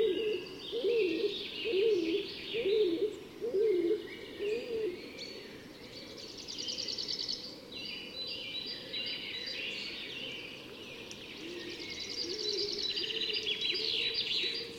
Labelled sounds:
Stock Dove (Columba oenas)
- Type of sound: Song